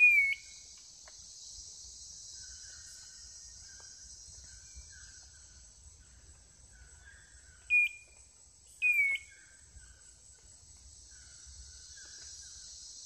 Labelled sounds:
Chestnut-backed Antbird (Poliocrania exsul)
- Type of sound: song